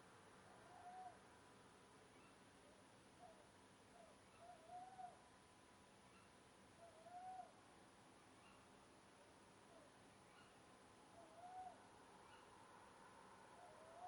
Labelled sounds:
Tawny Owl (Strix aluco)